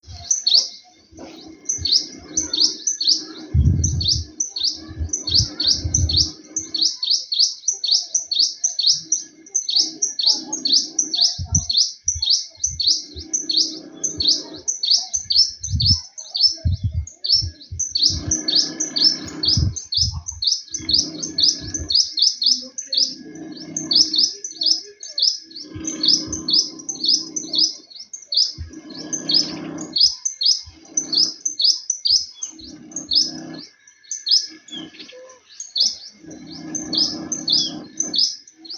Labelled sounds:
Western Crowned Warbler (Phylloscopus occipitalis)
- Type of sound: call
- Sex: male
- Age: adult
- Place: Nako Bus Stop (near Nako), Shimla Division, Himachal Pradesh, India
- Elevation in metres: 3600
- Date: 2023-06-02 16:00